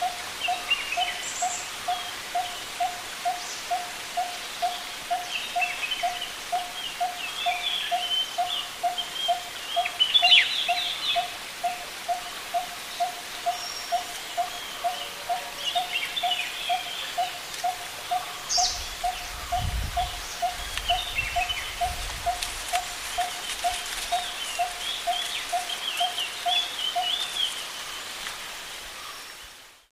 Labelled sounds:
Smedskjeggfugl (Megalaima haemacephala)
- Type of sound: song